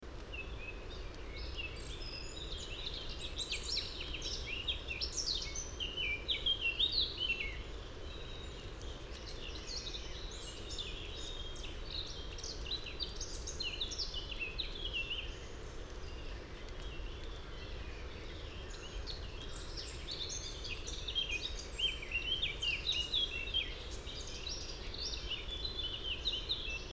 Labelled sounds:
Eurasian Blackcap (Sylvia atricapilla)
- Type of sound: song
- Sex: male
- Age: adult
- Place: The Confluence Park (near Portet-sur-Garonne), Haute-Garonne, Occitanie, France
- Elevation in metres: 150
- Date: 2018-05-08 09:00